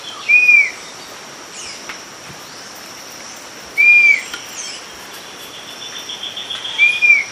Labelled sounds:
Yellow-crowned Tyrannulet (Tyrannulus elatus)
- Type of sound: song
- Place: Presidente Figueiredo, Amazonas, Brazil
- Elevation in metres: 70
- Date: 2019-08-01 8:03